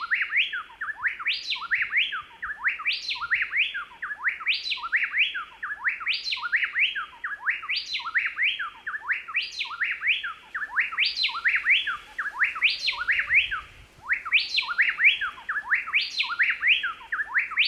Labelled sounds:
Plain-tailed Wren (Pheugopedius euophrys)